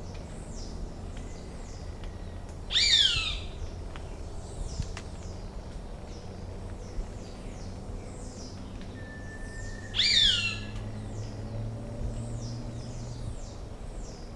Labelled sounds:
Little Tinamou (Crypturellus soui)